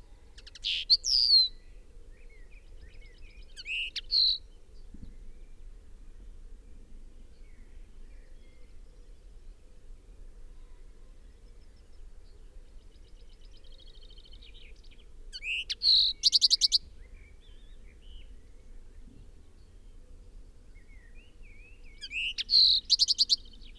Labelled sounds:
Common Linnet (Linaria cannabina)
- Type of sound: call